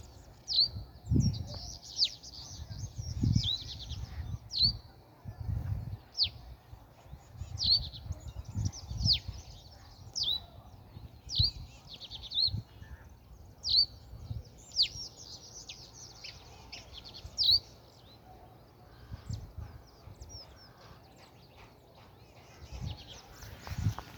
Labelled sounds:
Long-billed Pipit (Anthus similis)